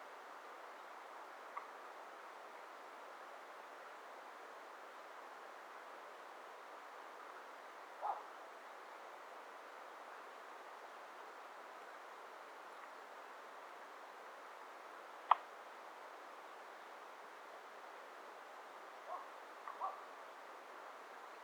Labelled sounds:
Ural Owl (Strix uralensis)
- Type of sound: alarm call